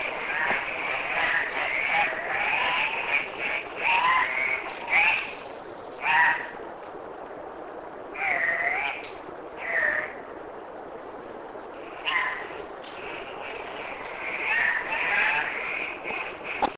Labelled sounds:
Andean Cock-of-the-rock (Rupicola peruvianus)
- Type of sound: song